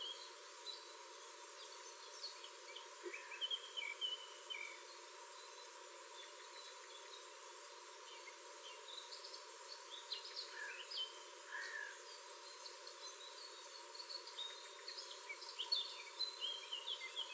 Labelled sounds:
Eurasian Blackcap (Sylvia atricapilla)
- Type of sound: song